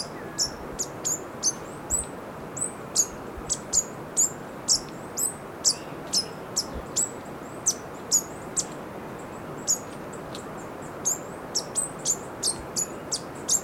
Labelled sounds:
Plushcap (Catamblyrhynchus diadema)
- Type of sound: song